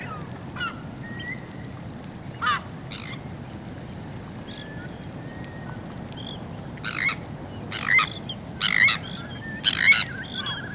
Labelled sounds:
Sandwich Tern (Thalasseus sandvicensis)
- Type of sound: nocturnal flight call
- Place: Ireland (near Ballyvoge), Cork, County Cork, Ireland
- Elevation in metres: 50
- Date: 2021-08-10 03:00